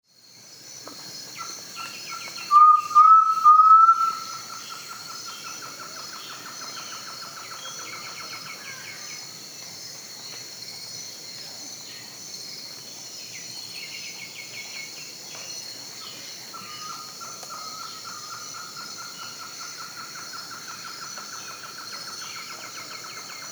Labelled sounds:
Undulated Tinamou (Crypturellus undulatus)
- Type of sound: song
- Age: adult
- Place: Blanquillo Area, Madre de Dios, Peru
- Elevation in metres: 280
- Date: 2019-10-02 05:30